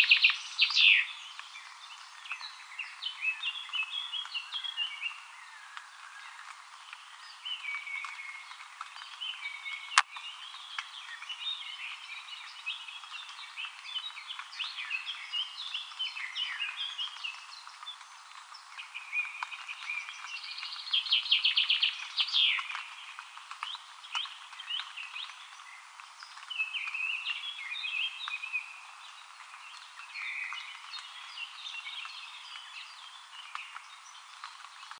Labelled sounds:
Common Chaffinch (Fringilla coelebs)
- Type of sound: song